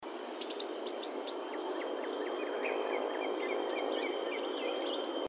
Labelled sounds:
Crimson Sunbird (Aethopyga siparaja)
- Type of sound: flight call
- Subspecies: siparaja
- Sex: male
- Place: Semenggoh forest reserve, Sarawak, Malaysia
- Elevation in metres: 40
- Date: 2014-02-14 07:44